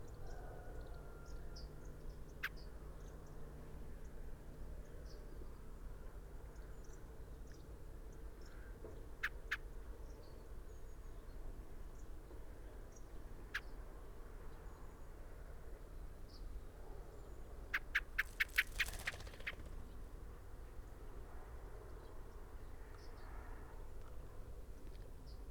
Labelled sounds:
Common Blackbird (Turdus merula)
- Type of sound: call
- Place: Ryedale District (near West Lutton), North Yorkshire, England, United Kingdom
- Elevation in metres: 100
- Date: 2017-01-08 08:51
- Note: Blackbird calls ... not filtered ... parabolic ... background noise